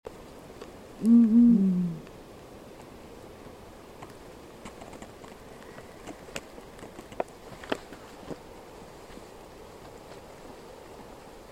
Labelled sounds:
Blakiston's Fish Owl (Bubo blakistoni)
- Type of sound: call
- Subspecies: blakistoni
- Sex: female, male
- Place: Washi-no-Yado, Rausu-chō, Hokkaidō, Japan
- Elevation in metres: 20
- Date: 2015-01-20 20:30
- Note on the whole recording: Three birds were together on the power lines, and two flew off and began calling, presumably the pair with last year's young nearby. I also heard a quite shrill whinnying call from two birds on the snow, a bit like a Black Kite call and probably the immature calling to the adult